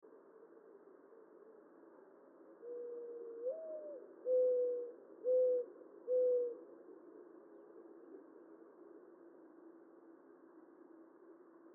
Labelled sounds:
Mourning Dove (Zenaida macroura)
- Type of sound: call, song
- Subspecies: marginella
- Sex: male
- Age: adult
- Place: Whitewater Draw WA, near McNeal, Cochise Co, Arizona, United States
- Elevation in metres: 1200
- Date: 2020-04-30 05:01
- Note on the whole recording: more than one bird singing from riparian clump a half hour before sunrise; heavy filtering of loud birds and industrial equipment; includes some single note "ohWoh" type calls